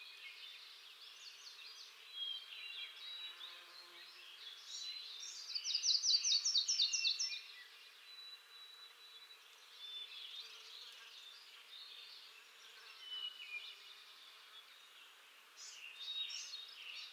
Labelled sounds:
Virginia's Warbler (Leiothlypis virginiae)
- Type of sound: song